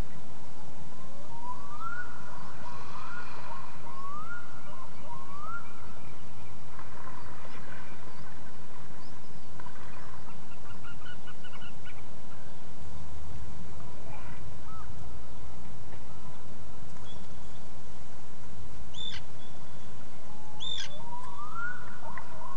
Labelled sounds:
Black-throated Loon (Gavia arctica)